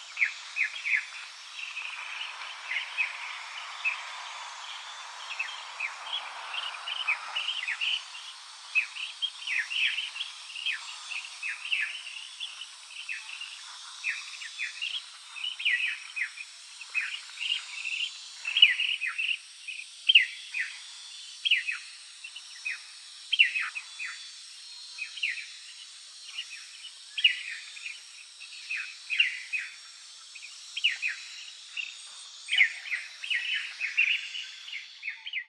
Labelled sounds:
Masked Laughingthrush (Pterorhinus perspicillatus)
- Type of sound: call